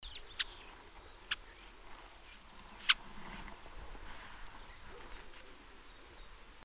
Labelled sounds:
House Sparrow (Passer domesticus)
- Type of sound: flight call
- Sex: male
- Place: Puszcza Białowieska, Hajnówka County, Podlaskie Voivodeship, Poland
- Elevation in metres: 160
- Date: 2010-02-21 10:00
- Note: Fly in, arrival